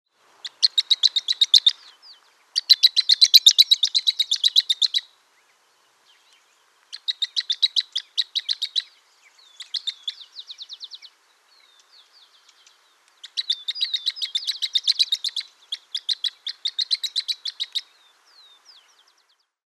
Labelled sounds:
Scale-throated Earthcreeper (Upucerthia dumetaria)
- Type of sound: song
- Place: Sierra Baguales, XII Regiòn, Chile
- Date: 2018-12-14 06:00